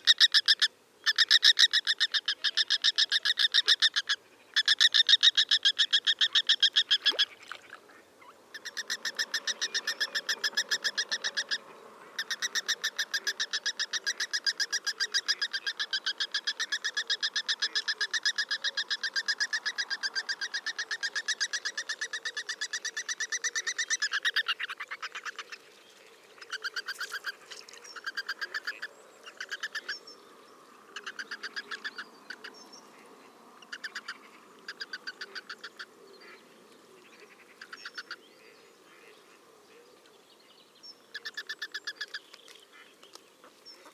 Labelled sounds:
Common Tern (Sterna hirundo)
- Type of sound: call